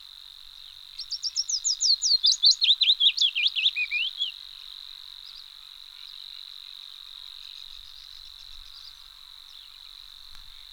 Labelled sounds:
Willow Warbler (Phylloscopus trochilus)
- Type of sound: song